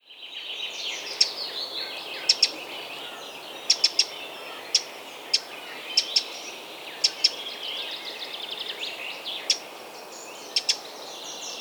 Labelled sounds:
Eurasian Wren (Troglodytes troglodytes)
- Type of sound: alarm call
- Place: Mustavuori, Helsinki, Uusimaa, Finland
- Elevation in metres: 10
- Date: 2020-06-02 19:30